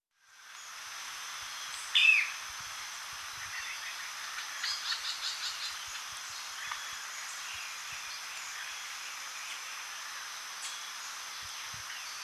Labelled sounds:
Golden-headed Manakin (Ceratopipra erythrocephala)